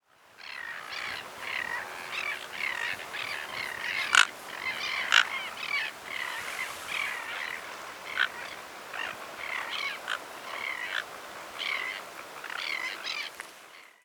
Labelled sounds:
Greater Crested Tern (Thalasseus bergii)
- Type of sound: call, flight call
- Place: Suwadi Al Batha, Al Batinah North Governorate, Oman
- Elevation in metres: 0
- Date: 2022-06-05 07:30